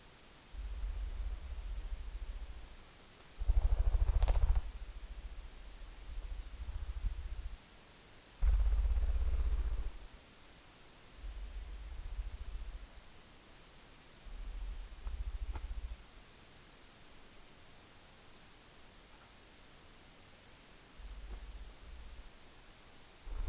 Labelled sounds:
Spruce Grouse (Canachites canadensis)
- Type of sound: wing flutter
- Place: Division No. 18, Unorganized (near Pinehouse), Division No. 18, Saskatchewan, Canada
- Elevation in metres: 440
- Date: 2018-06-08 22:33